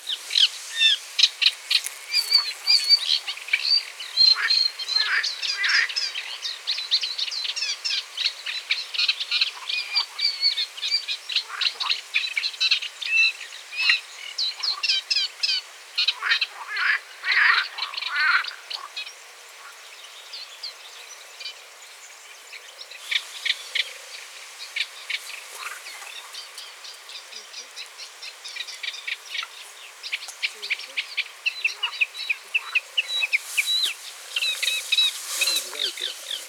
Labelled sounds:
Eurasian Reed Warbler (Acrocephalus scirpaceus)
- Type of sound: song
- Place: Île de Ré, France
- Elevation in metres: 0
- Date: 2019-05-12 08:00